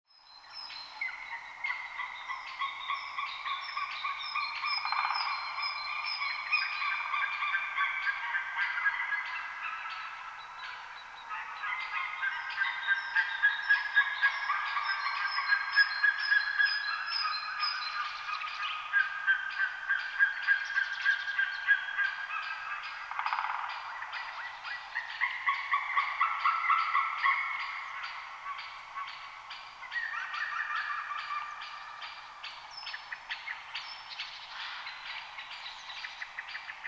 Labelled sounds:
White-tailed Eagle (Haliaeetus albicilla)
- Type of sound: song
- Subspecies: albicilla
- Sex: female, male
- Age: adult
- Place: Gmina Leszno (near Leszno), Powiat warszawski zachodni, mazowieckie, Poland
- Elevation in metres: 90
- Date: 2021-02-23 08:00